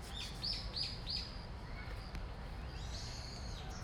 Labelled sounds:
Brown-eared Bulbul (Hypsipetes amaurotis)
- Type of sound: call
- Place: Shinjuku Gyoen National garden, Japan
- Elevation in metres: 44
- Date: 2023-11-03 11:30
- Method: in the hand